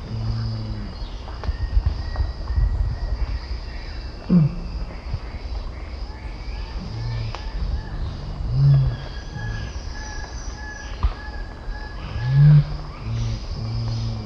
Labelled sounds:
Razor-billed Curassow (Mitu tuberosum)
- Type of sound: song